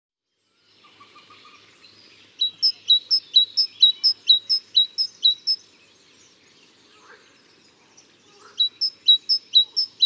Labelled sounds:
Great Tit (Parus major)
- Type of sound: song
- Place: Crișan, Tulcea, Romania
- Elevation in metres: 0
- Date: 1998-05-02 07:30
- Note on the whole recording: Telinga